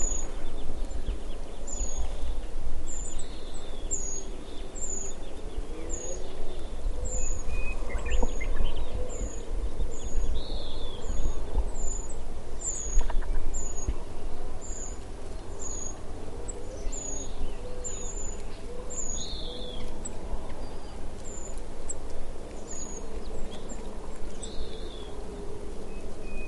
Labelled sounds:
Brown Creeper (Certhia americana)
- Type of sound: call